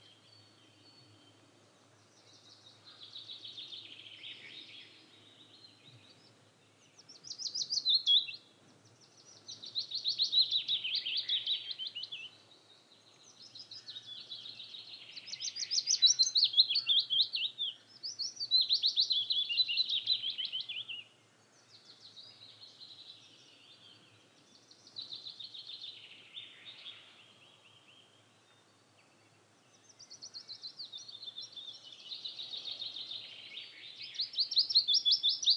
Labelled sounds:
Willow Warbler (Phylloscopus trochilus)
- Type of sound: song